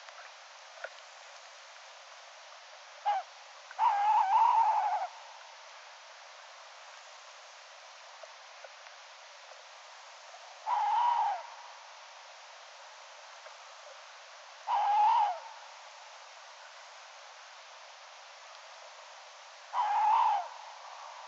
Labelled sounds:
Tawny Owl (Strix aluco)
- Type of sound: call
- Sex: male
- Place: Sanvensa, Aveyron, Midi-Pyrénées, France
- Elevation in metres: 420
- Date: 2015-07-30 21:30